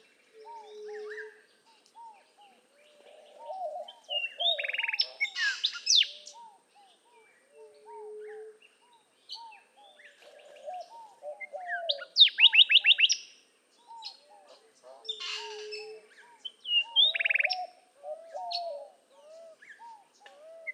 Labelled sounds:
Sinaloa Wren (Thryophilus sinaloa)
- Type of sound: song